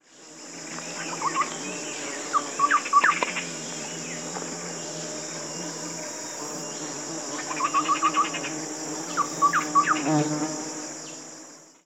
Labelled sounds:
Bold-striped Tit-Babbler (Mixornis bornensis)
- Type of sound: call
- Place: Seribu Riam, Murung Raya, Central Kalimantan, Indonesia
- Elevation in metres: 850
- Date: 2014-04-18 12:00